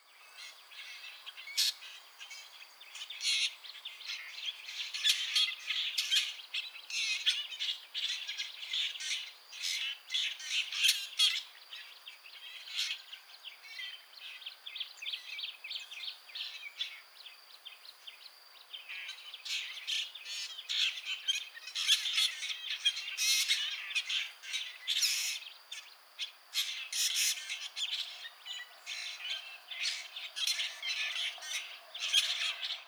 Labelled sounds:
Black Drongo (Dicrurus macrocercus)
- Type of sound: song
- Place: Ban Natham, Vientiane Prefecture, Laos
- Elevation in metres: 170
- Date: 2020-04-12 08:30
- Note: Several birds calling/singing while perched in trees, on edge of plantation - same group as XC546081